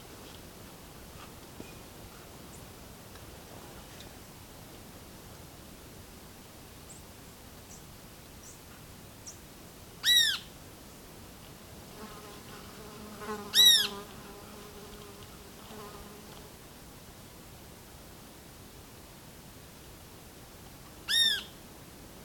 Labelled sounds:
Ocellated Tapaculo (Acropternis orthonyx)
- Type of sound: call